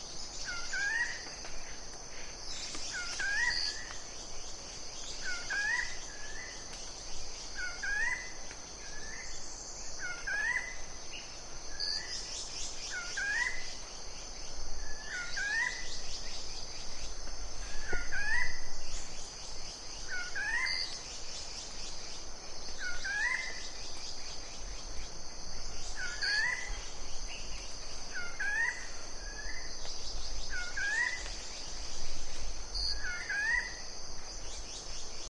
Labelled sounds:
Ruddy Foliage-gleaner (Clibanornis rubiginosus)
- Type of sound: song